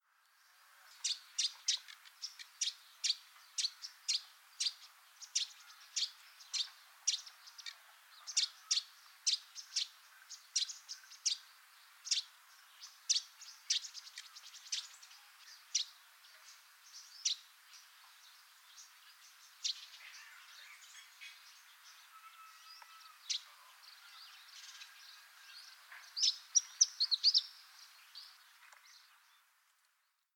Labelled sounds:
Plain Leaf Warbler (Phylloscopus neglectus)
- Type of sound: call, song
- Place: Misfat al Abriyyin, Ad Dakhiliyah Governorate, Oman
- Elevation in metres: 950
- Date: 2017-11-20 07:30
- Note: Bird observed in a dense wood, constantly calling. Song at 0:25. Recording equipment : Olympus LS-12 + Sennheiser ME66 Sound editing : Light high pass filtering with Audacity